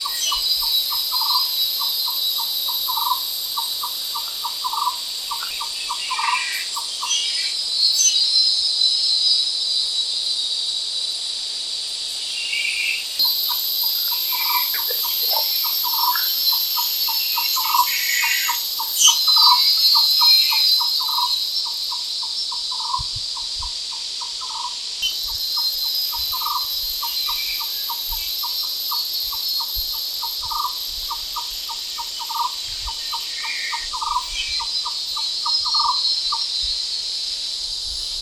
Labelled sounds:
Yellow-crowned Barbet (Psilopogon henricii)
- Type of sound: song
- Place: Lochut, Waeng District, Narathiwat, Thailand
- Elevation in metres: 110
- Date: 2022-06-24 09:00